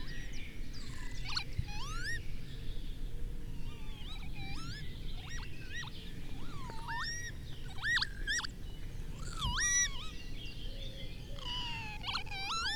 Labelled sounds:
Northern Lapwing (Vanellus vanellus)